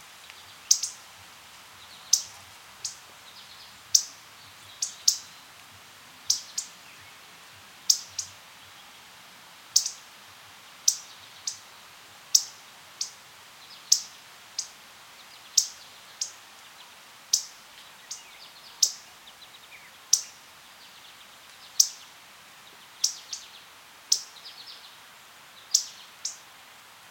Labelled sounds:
Indigo Bunting (Passerina cyanea)
- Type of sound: alarm call